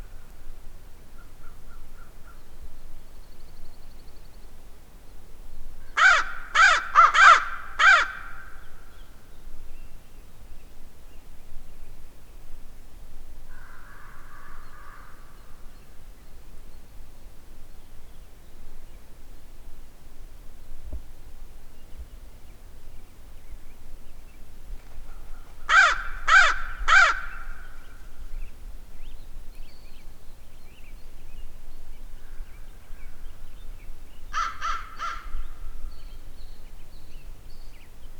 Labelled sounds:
American Crow (Corvus brachyrhynchos)
- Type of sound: call